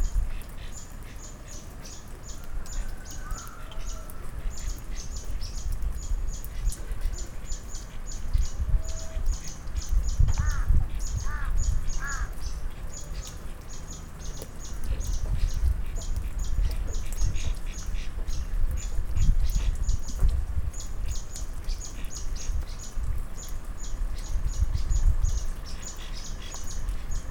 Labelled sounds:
Streaked Laughingthrush (Trochalopteron lineatum)
- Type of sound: call